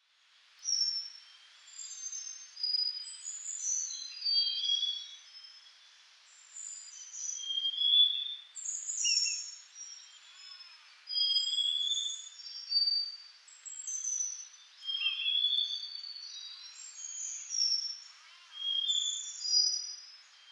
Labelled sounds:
Pygmy Cupwing (Pnoepyga pusilla)
- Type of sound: song
- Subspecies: pusilla
- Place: Phou Sam Soum, Xiangkhouang, Laos
- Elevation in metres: 2200
- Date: 2023-04-24 06:00